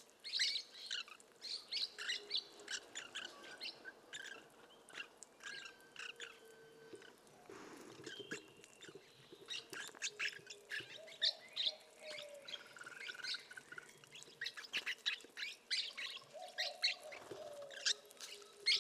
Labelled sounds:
Mexican Parrotlet (Forpus cyanopygius)
- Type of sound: call